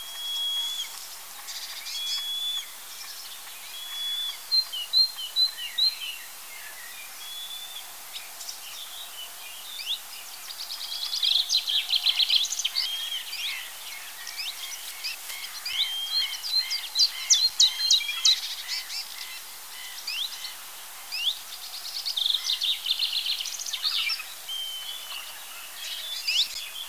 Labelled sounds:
Black Kite (Milvus migrans)
- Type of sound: call